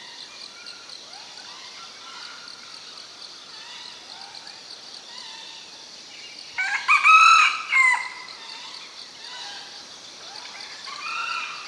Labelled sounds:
Red Junglefowl (Gallus gallus)
- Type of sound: call